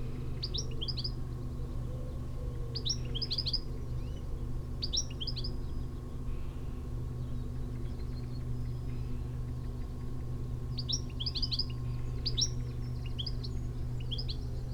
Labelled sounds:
European Goldfinch (Carduelis carduelis)